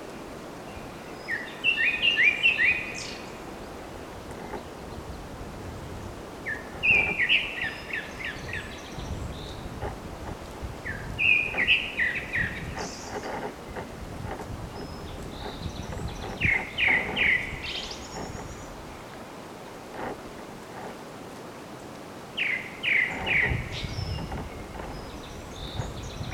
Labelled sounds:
Grey-backed Thrush (Turdus hortulorum)
- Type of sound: song